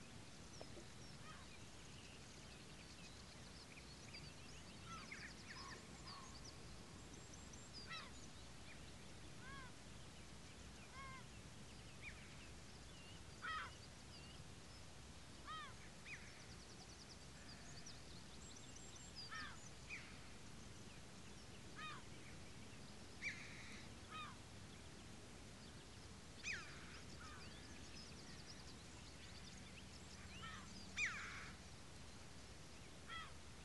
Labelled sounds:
Red-billed Chough (Pyrrhocorax pyrrhocorax)
- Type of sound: call
- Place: Ballyvoge, Cork, County Cork, Ireland
- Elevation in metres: 50
- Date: 2022-05-05 09:00